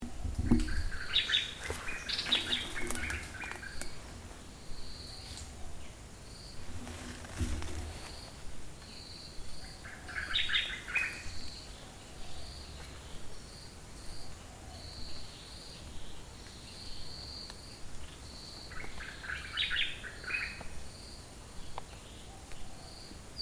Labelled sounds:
Stripe-throated Bulbul (Pycnonotus finlaysoni)
- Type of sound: song
- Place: first point count, Teak plantation, Vientiane Prefecture, Laos
- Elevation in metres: 200
- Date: 2018-11-11 07:00
- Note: Male seen perched on a Teak tree very close to forest edge of secondary growth which surrounds a huge Teak plantation with open understory, low vegetation cover near the ground. I estimated his distance as 10 meters